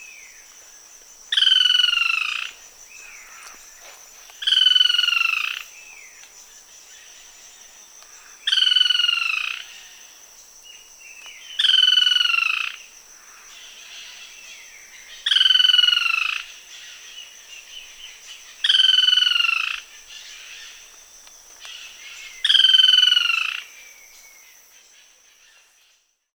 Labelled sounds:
Chestnut-crowned Foliage-gleaner (Automolus rufipileatus)
- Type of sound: canto